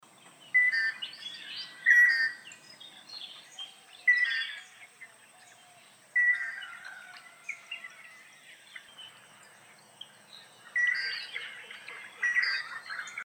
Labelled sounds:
Greater Racket-tailed Drongo (Dicrurus paradiseus)
- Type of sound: song
- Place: Pale-Velsao, Goa, India
- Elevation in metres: 10
- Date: 2015-04-17 07:00